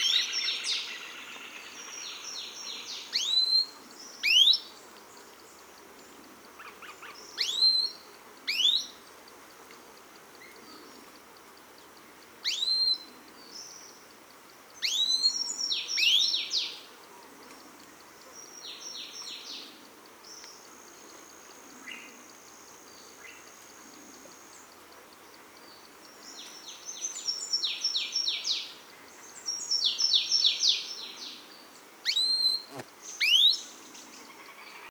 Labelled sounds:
Ochre-cheeked Spinetail (Synallaxis scutata)
- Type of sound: song